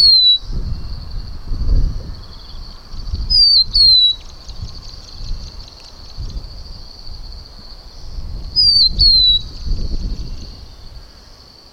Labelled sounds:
Rufous-naped Lark (Mirafra africana)
- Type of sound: call